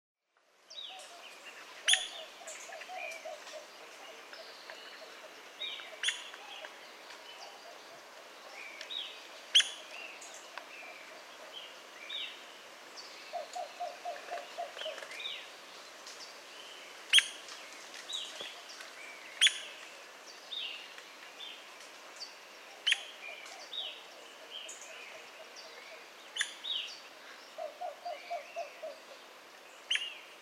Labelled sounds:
Striped Woodpecker (Veniliornis lignarius)
- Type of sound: call